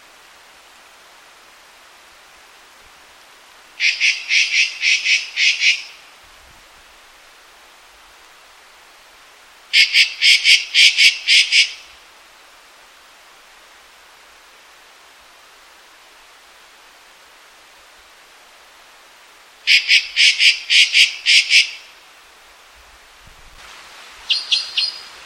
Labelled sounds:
Sri Lanka Blue Magpie (Urocissa ornata)
- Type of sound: call